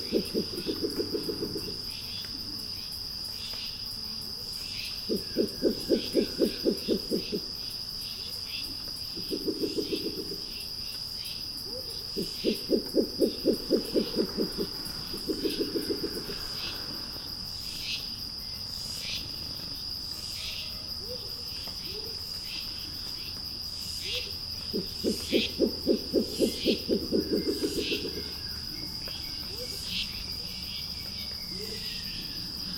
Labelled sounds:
Spectacled Owl (Pulsatrix perspicillata)
- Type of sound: song